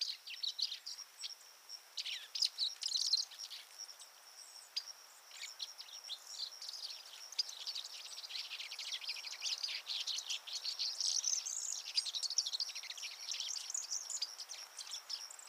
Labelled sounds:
Brewer's Sparrow (Spizella breweri)
- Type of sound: song